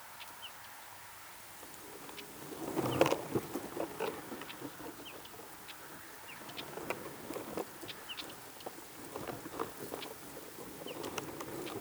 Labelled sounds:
Booted Warbler (Iduna caligata)